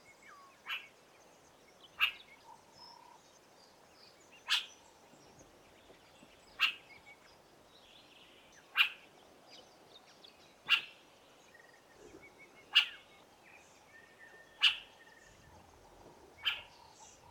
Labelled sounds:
Southern Tchagra (Tchagra tchagra)
- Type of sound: alarm call
- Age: adult
- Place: Ngqushwa Local Municipality (near KwaNdwanyana), Western District, Eastern Cape, South Africa
- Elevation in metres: 80
- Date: 2021-07-28 10:30
- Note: Tchagra heard making the alarm call from thick bushes on the roadside on the banks of the Fish River in mid winter